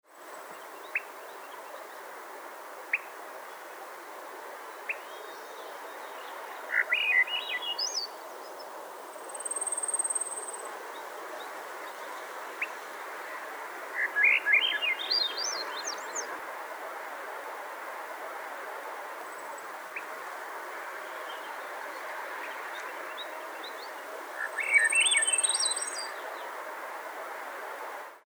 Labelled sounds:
Swainson's Thrush (Catharus ustulatus)
- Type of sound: call, song
- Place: Forêt Montmorency, La Côte-de-Beaupré, Québec, Canada
- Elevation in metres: 650
- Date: 2017-06-25 09:22
- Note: Habitat: mature coniferous forest